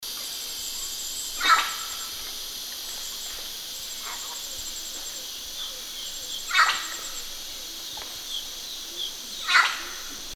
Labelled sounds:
Yellow-faced Myna (Mino dumontii)
- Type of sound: call
- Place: Keki Lodge area, Madang Province, Papua New Guinea
- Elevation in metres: 850
- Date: 2015-08-01 11:00